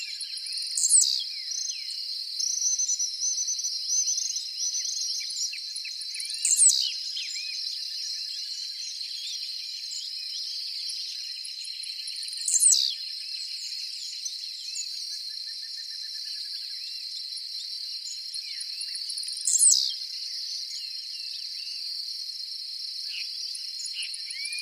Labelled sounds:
Blue-black Grassquit (Volatinia jacarina)
- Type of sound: song
- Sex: male
- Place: Reserva Ecológica de Guapi Açu (REGUA), RJ, Brazil
- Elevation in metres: 30
- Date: 2015-11-22 06:30